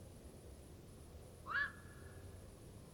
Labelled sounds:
Black-crowned Night Heron (Nycticorax nycticorax)
- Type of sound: flight call, nocturnal flight call
- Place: Arrondissement de Caen (near Feuguerolles-Bully), Calvados, Normandie, France
- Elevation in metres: 60
- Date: 2022-08-01 23:03